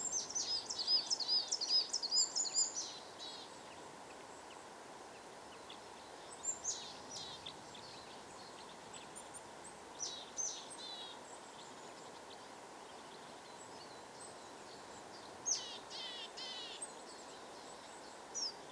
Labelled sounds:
Coal Tit (Periparus ater)